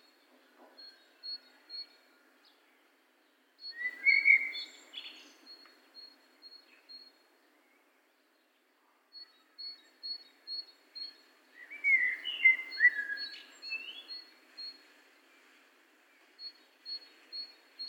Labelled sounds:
Common Blackbird (Turdus merula)
- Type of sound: song